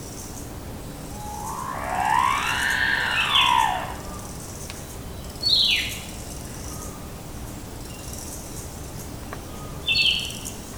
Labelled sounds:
Andean Solitaire (Myadestes ralloides)
- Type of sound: song